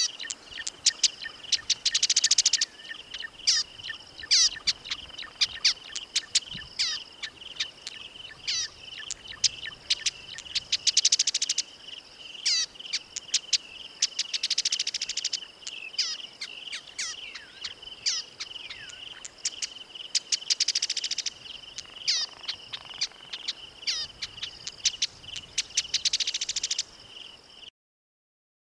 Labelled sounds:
Rock-loving Cisticola (Cisticola emini)